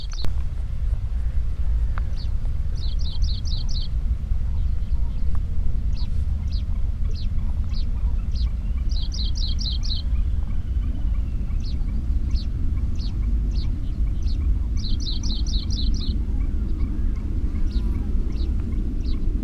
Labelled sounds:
Richard's Pipit (Anthus richardi)
- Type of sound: song
- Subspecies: ussuriensis
- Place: Beijing, Beijing Shi, China
- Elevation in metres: 480
- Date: 2017-05-12 11:00
- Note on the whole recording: In song flight